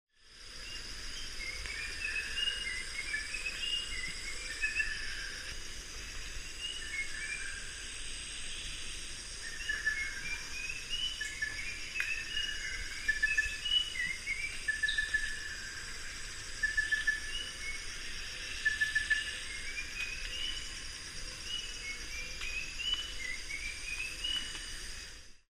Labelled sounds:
Grey-throated Tit-Flycatcher (Myioparus griseigularis)
- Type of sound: song
- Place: Royal Mile Budongo forest, Uganda
- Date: 2022-06-19 09:00
- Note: Long song